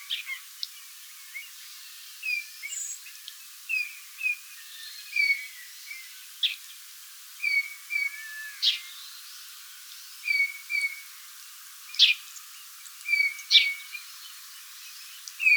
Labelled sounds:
Eurasian Bullfinch (Pyrrhula pyrrhula)
- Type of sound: call